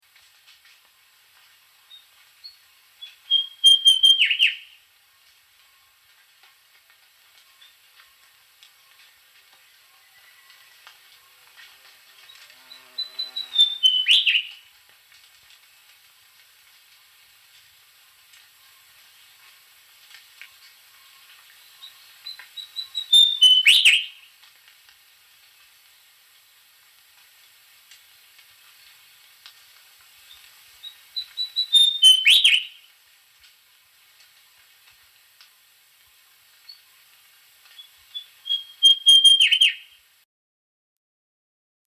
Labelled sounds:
Grey-bellied Tesia (Tesia cyaniventer)
- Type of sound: song
- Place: Tam Dao, Vietnam